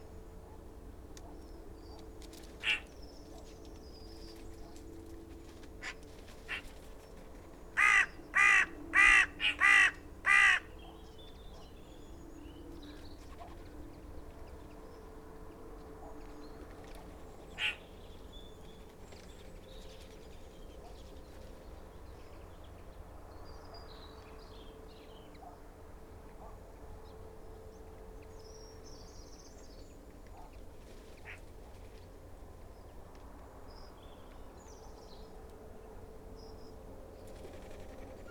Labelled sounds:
Eurasian Magpie (Pica pica)
- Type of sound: call
- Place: Ryedale District (near West Lutton), North Yorkshire, England, United Kingdom
- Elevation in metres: 100
- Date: 2015-09-22 07:57
- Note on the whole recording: Magpie calls ... not filtered ... parabolic ... back ground noise